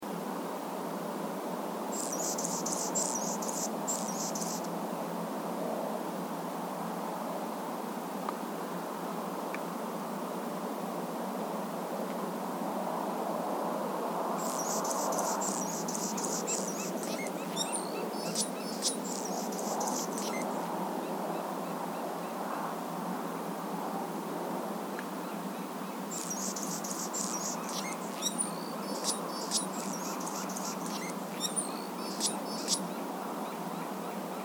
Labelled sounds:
Anna's Hummingbird (Calypte anna)
- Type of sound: song
- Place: Greasewood County Park, Tucson, Pima County, Arizona, United States
- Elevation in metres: 750
- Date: 2014-01-04 14:30
- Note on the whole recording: Song given from bird perched on ocotillo 15m from recordist. Silence gap spans about 40 seconds. Pedestrian traffic in dry wash beyond the bird toward the end of the cut (seriously dude?) Noise below 180 Hz filtered and signal amplified several dB. Habitat is Sonoran desert scrubland